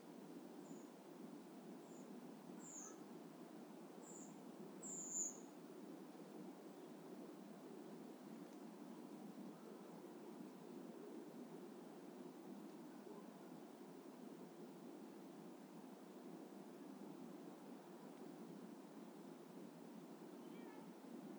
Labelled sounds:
Redwing (Turdus iliacus)
- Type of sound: call
- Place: Bobingen / Schwettinger -in Bayern, Germany
- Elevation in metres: 516
- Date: 2018-11-19